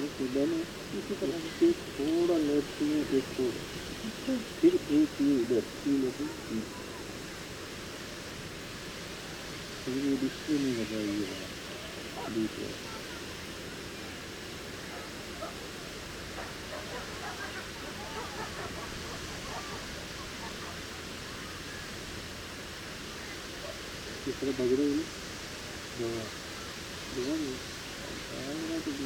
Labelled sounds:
Lesser Florican (Sypheotides indicus)